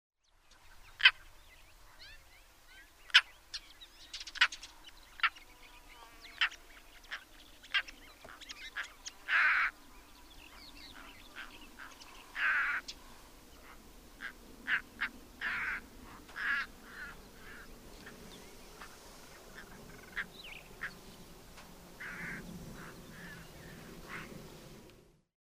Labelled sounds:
European Roller (Coracias garrulus)
- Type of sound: call
- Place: Sogety Valley, Kazakhstan
- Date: 2023-05-19 16:30